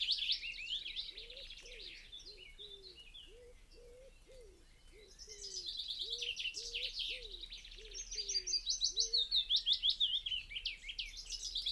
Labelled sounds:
Common Chaffinch (Fringilla coelebs)
- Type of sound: song